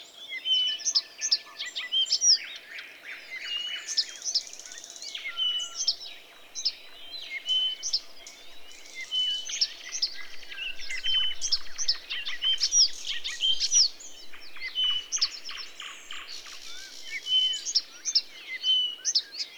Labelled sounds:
Blyth's Reed Warbler (Acrocephalus dumetorum)